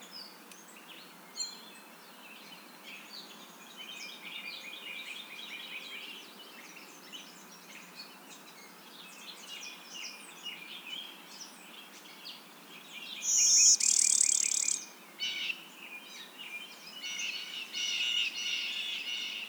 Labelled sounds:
Blue-winged Warbler (Vermivora cyanoptera)
- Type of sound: song